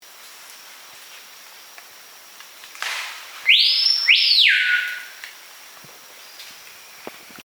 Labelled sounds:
Screaming Piha (Lipaugus vociferans)
- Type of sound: song
- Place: Cristalino Jungle Lodge, Alta Floresta, Mato Grosso, Brazil
- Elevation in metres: 260
- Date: 2018-08-05 05:30
- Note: About 50ft away in mid-story of terra firme